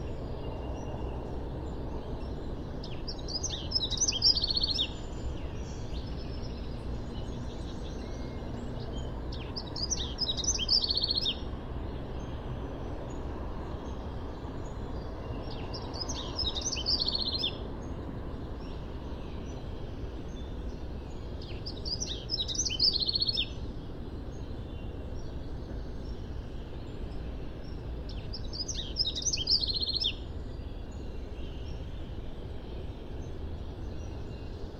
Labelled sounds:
House Wren (Troglodytes aedon)
- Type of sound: song